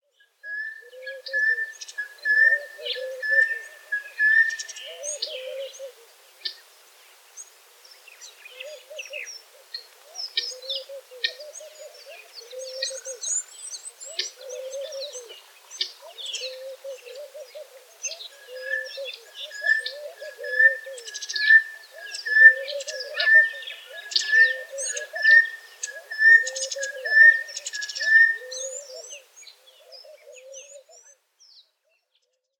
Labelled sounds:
Helmeted Guineafowl (Numida meleagris)
- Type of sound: call
- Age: adult
- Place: City of Matlosana (near Hartbeesfontein), Southern DC, North West, South Africa
- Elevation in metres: 1400
- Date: 2021-04-23 08:30
- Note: Bird making continuos call plus one with warning cluck. Amongst thorn trees on the ground